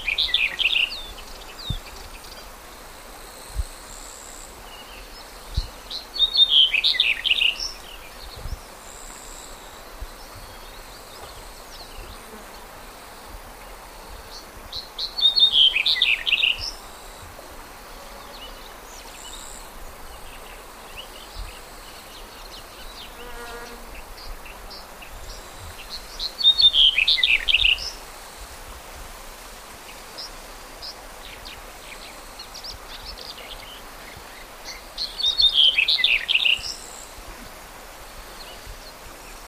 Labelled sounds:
Black-headed Bunting (Emberiza melanocephala)
- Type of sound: song